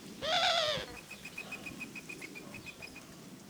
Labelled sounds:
Eurasian Collared Dove (Streptopelia decaocto)
- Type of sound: call, flight call
- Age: adult
- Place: Gmina Krzemieniewo (near Bojanice), Powiat leszczyński, Wielkopolskie, Poland
- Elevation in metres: 100
- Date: 2022-08-14 09:36
- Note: Small old orchard in a small village adjacent to small cow and pig farm. Territorial bird calling just after take off from a birch in orchard. No edit